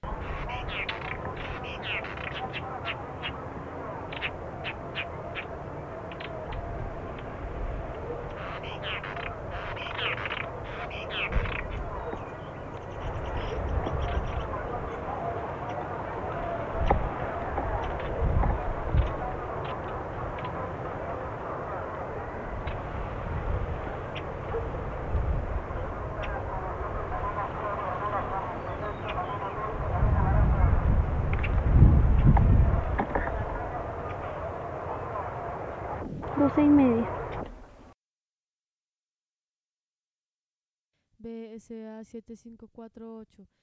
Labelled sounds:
Apolinar's Wren (Cistothorus apolinari)
- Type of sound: call, song
- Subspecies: apolinari
- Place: Humedal de Tibanica, Bosa, Bogotá D.C., Colombia
- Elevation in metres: 2546
- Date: 2000-06-01